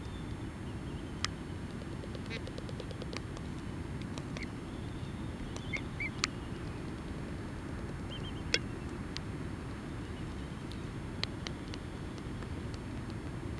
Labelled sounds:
Black-footed Albatross (Phoebastria nigripes)
- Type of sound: call
- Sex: female, male
- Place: Sand Island, Midway Atoll, United States
- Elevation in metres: 0
- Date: 1997-12-25 16:50
- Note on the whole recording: black-footed albatross soundscape ... unfiltered ... parabolic ... pair making quiet calls and bill clapperings ... recorder noise ... and a boink on the parabolic